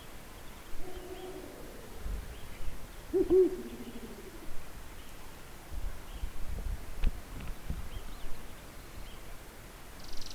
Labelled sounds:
Lesser Horned Owl (Bubo magellanicus)
- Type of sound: song